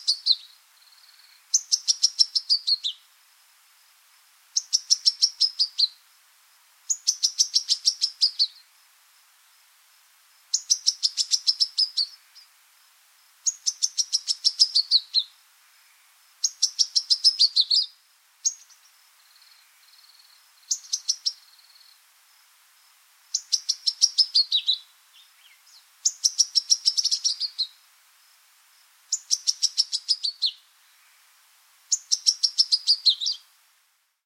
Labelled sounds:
Ashy Flycatcher (Muscicapa caerulescens)
- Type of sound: song